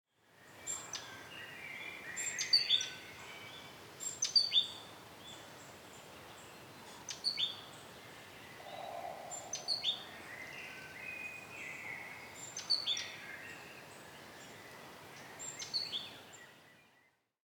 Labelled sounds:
Great Tit (Parus major)
- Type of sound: call
- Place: Chammaz Kola, Nur, Mazandaran Province, Iran
- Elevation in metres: 0
- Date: 2022-04-21 10:30